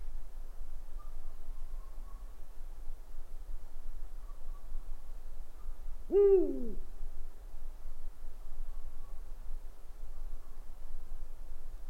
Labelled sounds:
Eurasian Eagle-Owl (Bubo bubo)
- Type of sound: song